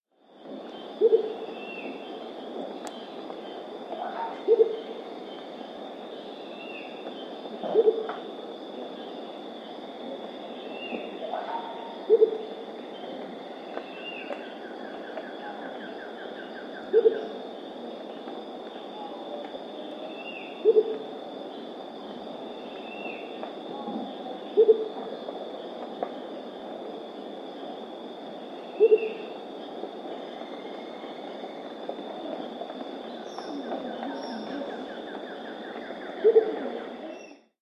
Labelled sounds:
Amazonian Motmot (Momotus momota)
- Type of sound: song
- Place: Pantiacolla Lodge, Madre de Dios, Peru
- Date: 2009-07-28 06:00
- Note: ID certainty 100%. (Archiv. tape 545 side A track 106 seq. A)